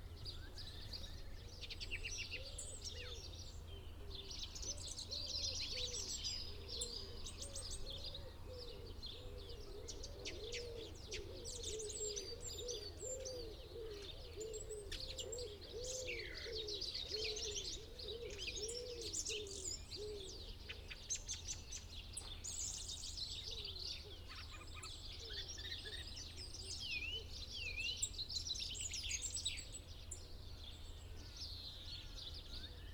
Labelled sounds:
Song Thrush (Turdus philomelos)
- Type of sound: song